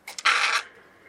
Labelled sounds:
Hooded Crow (Corvus cornix)
- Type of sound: subsong, Grunts
- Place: Berlin-Kreuzberg, Germany
- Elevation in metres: 40
- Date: 2022-10-21 08:19